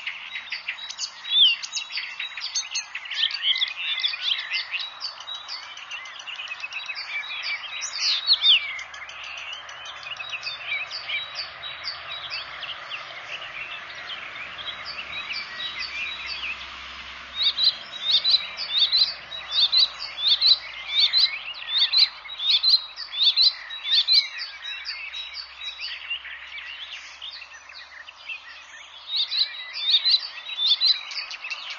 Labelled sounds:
Blyth's Reed Warbler (Acrocephalus dumetorum)